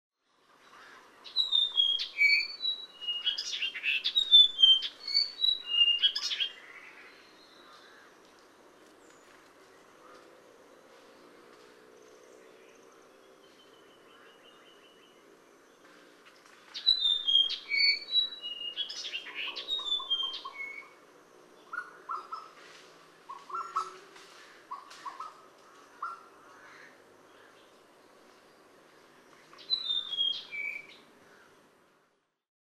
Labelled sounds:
Brown-throated Wattle-eye (Platysteira cyanea)
- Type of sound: song
- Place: Abuko Nature Reserve, Gambia
- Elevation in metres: 10
- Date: 2018-06-19 11:45